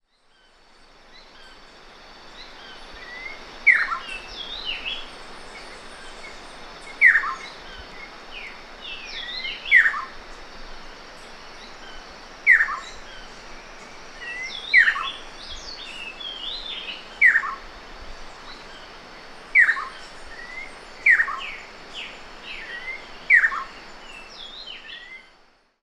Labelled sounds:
Rosy Thrush-tanager (Rhodinocichla rosea)
- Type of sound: song
- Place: Laguna Tabacal, Colombia
- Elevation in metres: 1200